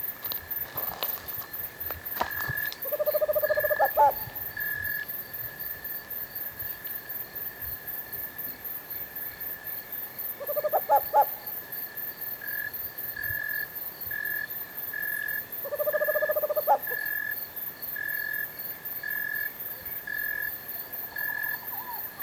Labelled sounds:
Tropical Screech Owl (Megascops choliba)
- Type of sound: call, song
- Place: Susa road, Onzaga, Santander, Colombia
- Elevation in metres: 2000
- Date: 2020-10-09 09:45